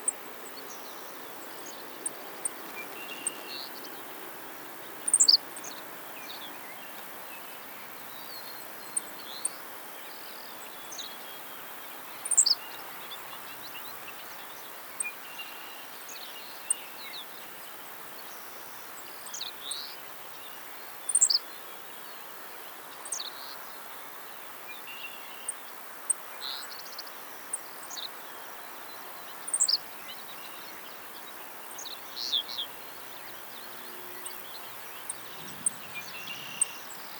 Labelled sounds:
Henslow's Sparrow (Centronyx henslowii)